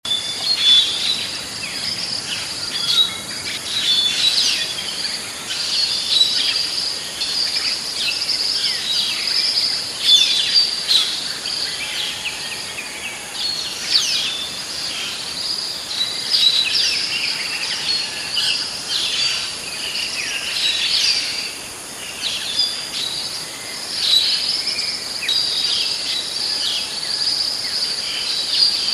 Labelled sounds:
Asian Glossy Starling (Aplonis panayensis)
- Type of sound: song
- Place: KSNP; Kuala Selangor, Selangor, Malaysia
- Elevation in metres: 10
- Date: 2015-12-22 13:30